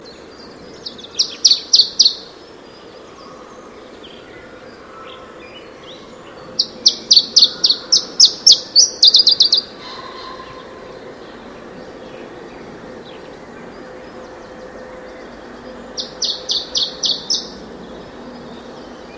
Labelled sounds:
Iberian Chiffchaff (Phylloscopus ibericus)
- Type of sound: song
- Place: De Koog, Texel, Noord-Holland, Netherlands
- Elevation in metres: 10
- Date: 2018-05-11 09:00